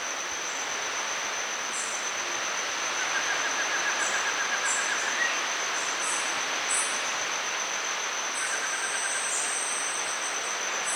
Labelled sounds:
Black-crowned Antshrike (Thamnophilus atrinucha)
- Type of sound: song